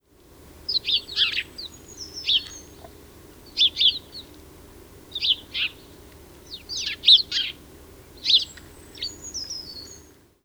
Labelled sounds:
House Sparrow (Passer domesticus)
- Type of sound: call
- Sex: male
- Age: adult
- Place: Djurstallarna, Lövstaslätten, Sweden
- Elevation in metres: 10
- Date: 2023-02-04 10:05